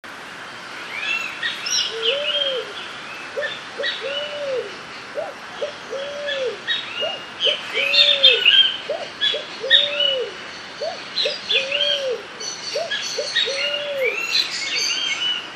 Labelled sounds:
Pale-vented Pigeon (Patagioenas cayennensis)
- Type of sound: song
- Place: Caldas Novas, Caldas Novas, Goiás, Brazil
- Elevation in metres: 700
- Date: 2018-06-10 6:51